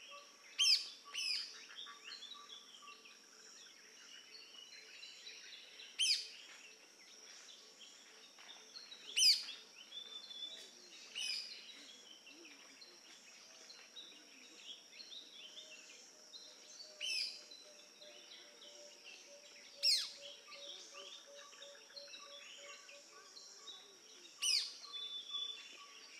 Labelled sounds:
Naked-faced Barbet (Gymnobucco calvus)
- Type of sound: song
- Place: Kumasi magazine (near Trohwe), Atebubu-Amantin, Bono East Region, Ghana
- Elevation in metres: 120
- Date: 2023-01-05 07:00